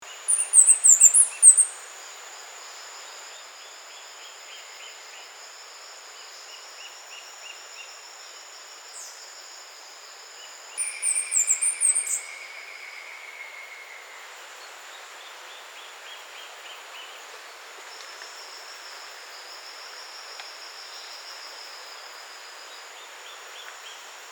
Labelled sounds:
Band-tailed Barbthroat (Threnetes ruckeri)
- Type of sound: song
- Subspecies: ruckeri
- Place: Rio Silanche, Pedro Vicente Maldonado, Pichincha, Ecuador
- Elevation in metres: 400
- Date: 2008-01-14 11:30
- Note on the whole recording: song from a lekking male